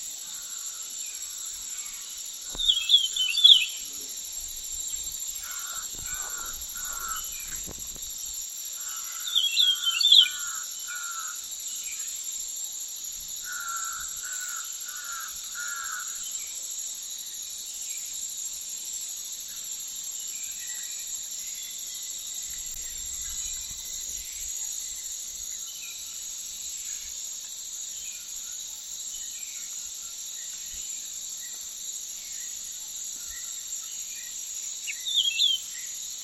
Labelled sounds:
Puff-backed Bulbul (Euptilotus eutilotus)
- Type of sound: song